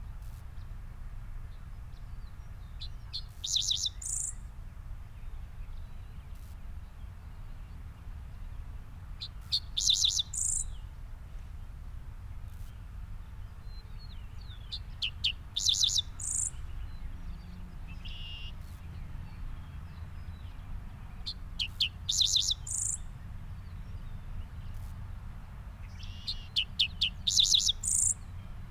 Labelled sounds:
Dickcissel (Spiza americana)
- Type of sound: song